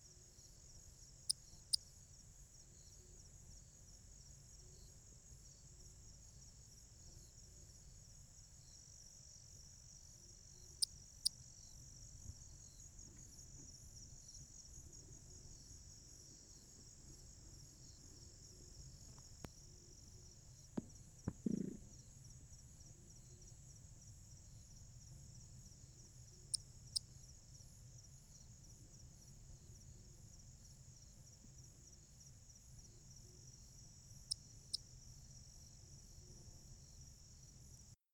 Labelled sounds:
White-winged Nightjar (Eleothreptus candicans)